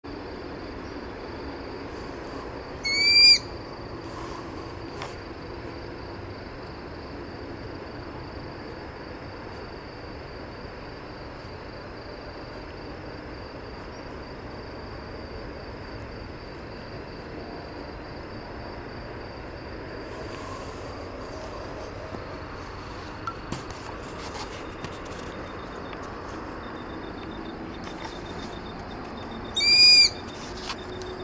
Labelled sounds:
Striped Owl (Asio clamator)
- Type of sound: call
- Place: Brazil Belo Horizonte - Estação Ecológica UFMG, Brazil
- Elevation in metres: 900
- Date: 2007-08-07 18:40